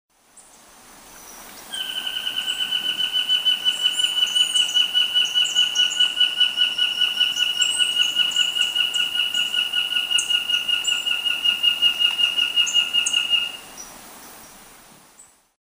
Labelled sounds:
Narino Tapaculo (Scytalopus vicinior)
- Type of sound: song
- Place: Esmeraldas: San Vicente Alto, Cordillera de Lachas, Cotacachi-Cayapas Ecological Reserve, Ecuador
- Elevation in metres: 1750